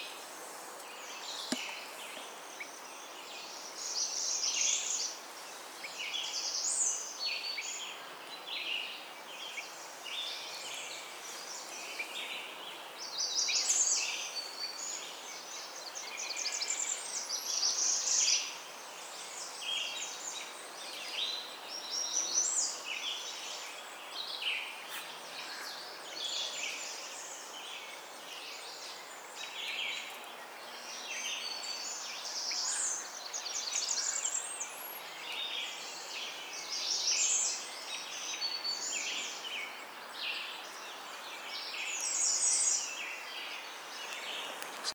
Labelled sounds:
Bay-breasted Warbler (Setophaga castanea)
- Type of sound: song